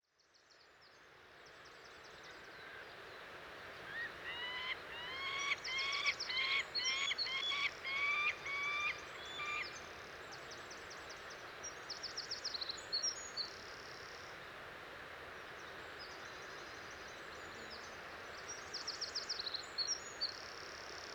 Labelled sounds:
Peregrine Falcon (Falco peregrinus)
- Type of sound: call
- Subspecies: brookei
- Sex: female
- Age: adult
- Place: Segovia provincia, Spain
- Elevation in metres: 900
- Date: 2022-03-18 11:00
- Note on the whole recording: Female perching on a tree near of nest. Habitat: riverbank of Castilla y Leon region. I don´t indicate the exact location to protect the species from possible disturbances